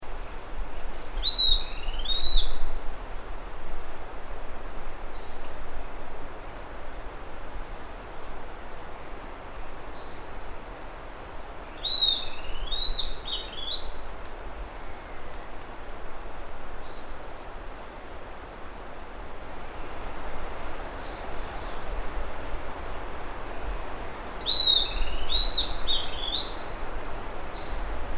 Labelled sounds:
Southern Antpipit (Corythopis delalandi)
- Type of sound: song
- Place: Green Trail, Reserva Ecológica de Guapiaçu, RJ, Brazil
- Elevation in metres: 170
- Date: 2014-08-30 07:50
- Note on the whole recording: Natural song from bird along Green Trail, ~20m from mic